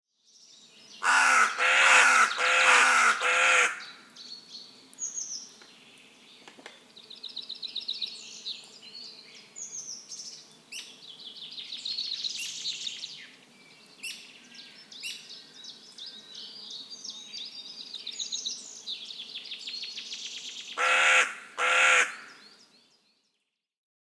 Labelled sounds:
Hooded Crow (Corvus cornix)
- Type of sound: call
- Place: Darkesh, Maneh Va Samalqan, North Khorasan Province, Iran
- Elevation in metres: 1600
- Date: 2022-04-30 08:30